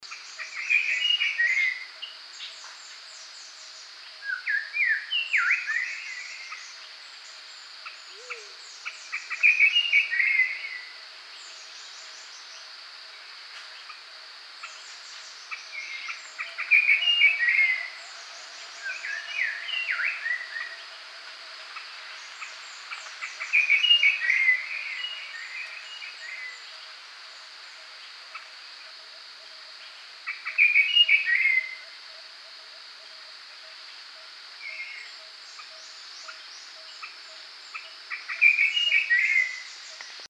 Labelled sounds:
Philippine Bulbul (Hypsipetes philippinus)
- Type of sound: song
- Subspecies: saturatior
- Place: Nug-As Forest, Alcoy, Cebu, Central Visayas, Philippines
- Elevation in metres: 750
- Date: 2020-03-04 07:46